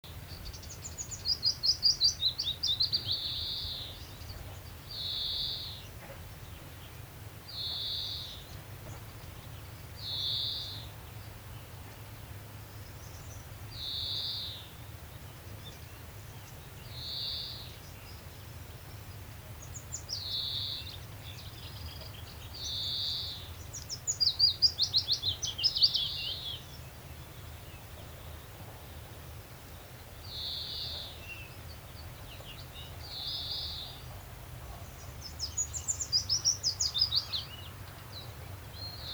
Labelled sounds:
Willow Warbler (Phylloscopus trochilus)
- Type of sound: song
- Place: Castelo Rodrigo, Figueira de Castelo Rodrigo, Guarda, Portugal
- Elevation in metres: 600
- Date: 2019-03-20 08:30